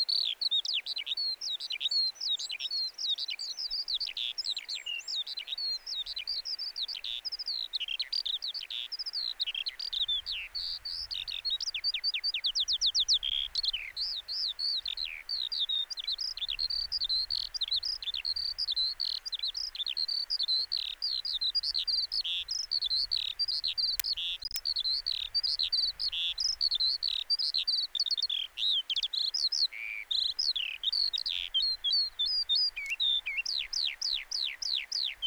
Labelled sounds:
Eurasian Skylark (Alauda arvensis)
- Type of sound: song